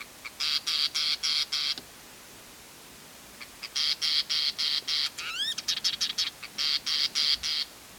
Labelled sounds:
Southern Black Tit (Melaniparus niger)
- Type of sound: call
- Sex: male
- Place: Grahamstown, Western District, Eastern Cape, South Africa
- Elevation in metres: 600
- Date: 2015-06-06 12:00
- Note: Harsh grating calls and song given by a male in response to playback